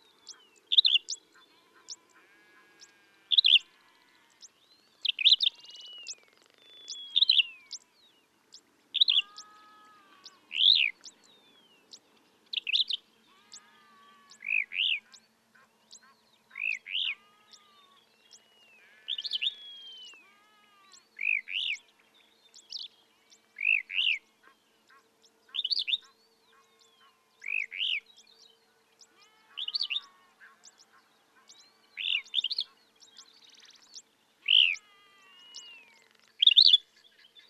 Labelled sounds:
Cape Clapper Lark (Mirafra apiata)